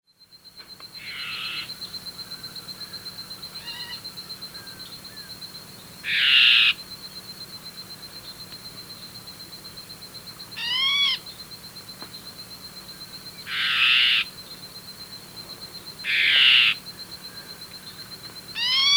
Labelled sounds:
Slaty-backed Nightingale-Thrush (Catharus fuscater)
- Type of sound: call, song
- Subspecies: fuscater
- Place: Azuay: upper Yunguilla Valley, Ecuador
- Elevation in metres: 1650
- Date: 2002-02-28 18:20